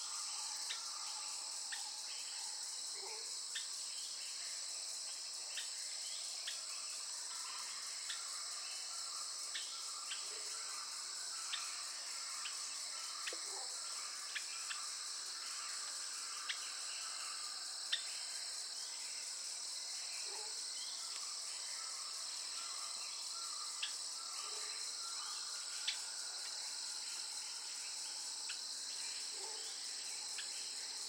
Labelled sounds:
Radde's Warbler (Phylloscopus schwarzi)
- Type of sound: call